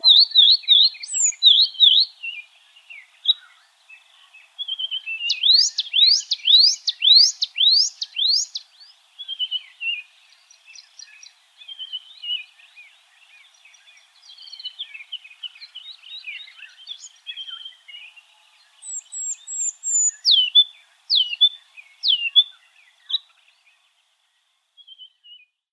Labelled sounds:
Kalahari Scrub Robin (Cercotrichas paena)
- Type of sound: song
- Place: City of Matlosana (near Klerksdorp), Southern DC, North West, South Africa
- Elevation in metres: 1400
- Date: 2021-12-11 04:30